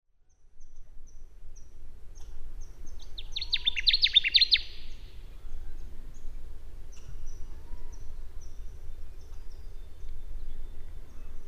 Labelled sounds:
Connecticut Warbler (Oporornis agilis)
- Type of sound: song
- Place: Sax-Zim Bog, St. Louis Co., Minnesota, United States
- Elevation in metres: 400
- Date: 2021-06-18 05:49